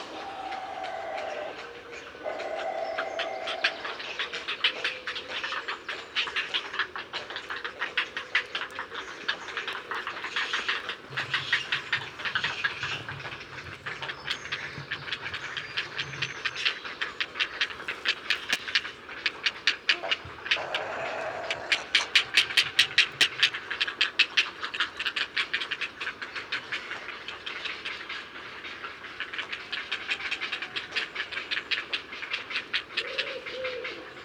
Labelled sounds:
Grey Heron (Ardea cinerea)
- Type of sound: call